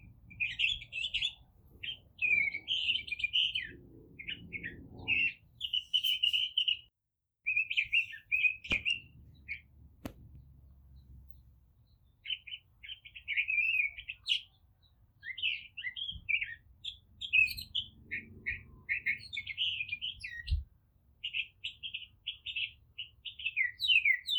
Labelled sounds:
Curve-billed Thrasher (Toxostoma curvirostre)
- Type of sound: song